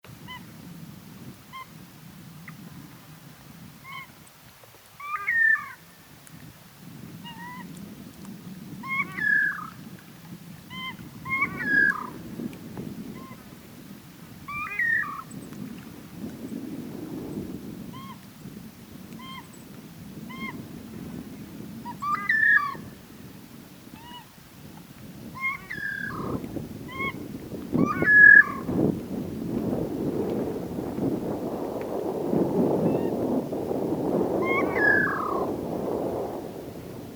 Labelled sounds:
Hooded Grebe (Podiceps gallardoi)
- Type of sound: call
- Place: Laguna LA5, Meseta Lago Buenos Aires, Santa Cruz, Argentina
- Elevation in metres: 1400
- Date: 2018-01-11 12:00
- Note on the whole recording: Multiple individuals calling in response to each other from about 30-100ft away. This chorus was likely breeding related as a colony was just beginning to take shape at this lagoon